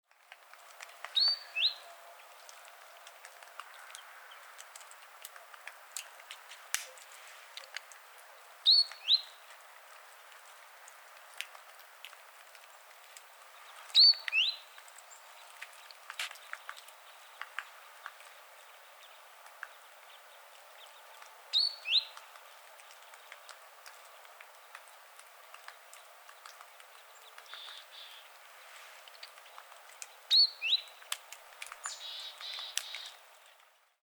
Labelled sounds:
Great Tit (Parus major)
- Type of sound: call
- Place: Gmina Lipowiec Kościelny, Mława County, Masovian Voivodeship, Poland
- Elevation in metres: 160
- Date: 2014-02-02 10:30